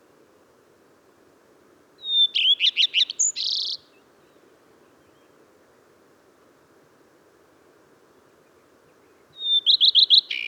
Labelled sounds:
Common Redstart (Phoenicurus phoenicurus)
- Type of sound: song
- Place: Valtavaara, Kuusamo, Finland
- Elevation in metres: 420
- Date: 2008-06-04 01:24